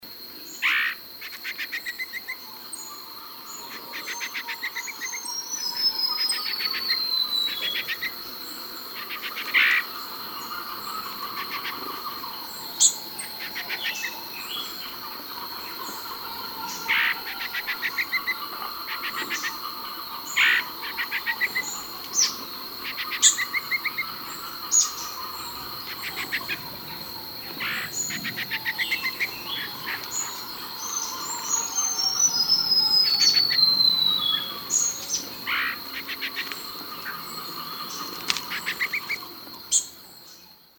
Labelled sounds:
Plain Antvireo (Dysithamnus mentalis)
- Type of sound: call
- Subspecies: mentalis
- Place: Conceicao de Ibitipoca, MG, Brazil
- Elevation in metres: 1200
- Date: 2001-03-14 07:48
- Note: Two different calls by a pair, moving through the understorey. In background Masked Titi Monkey (Callicebus personatus)